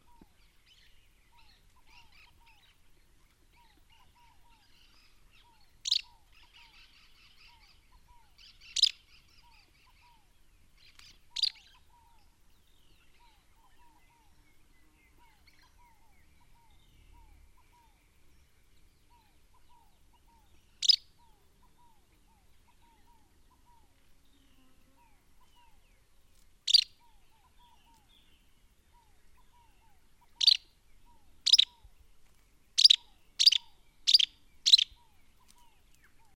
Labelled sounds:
Tawny-crowned Pygmy Tyrant (Euscarthmus meloryphus)
- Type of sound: call